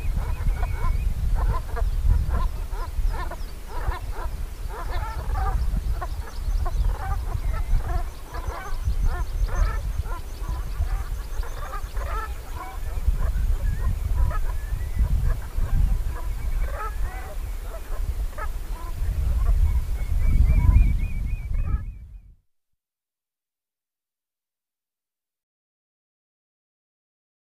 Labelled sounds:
Brant Goose (Branta bernicla)
- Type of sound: flight call